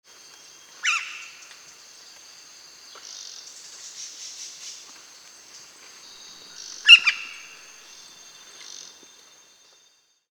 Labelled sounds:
White-bellied Woodpecker (Dryocopus javensis)
- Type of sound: call
- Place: Prey Veng, Preah Vihear, Cambodia
- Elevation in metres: 90
- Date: 2012-12-25 17:46